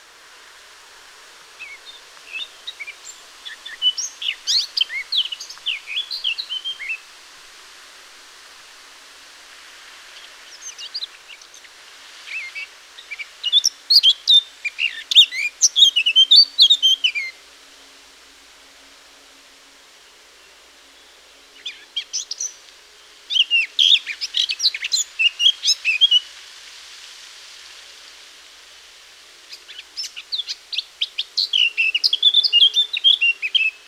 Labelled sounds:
Garden Warbler (Sylvia borin)
- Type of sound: song